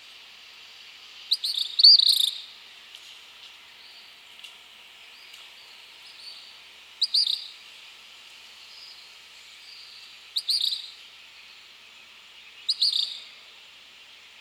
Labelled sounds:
Grey Kingbird (Tyrannus dominicensis)